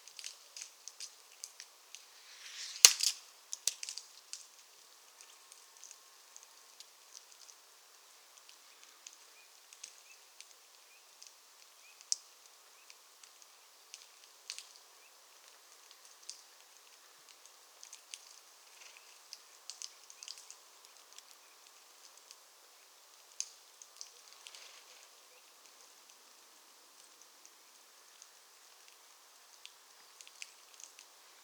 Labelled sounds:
Red Crossbill (Loxia curvirostra)